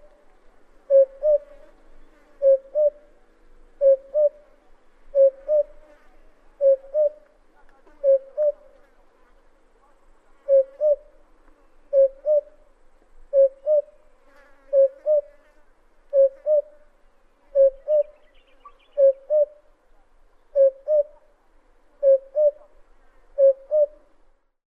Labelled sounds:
African Cuckoo (Cuculus gularis)
- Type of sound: song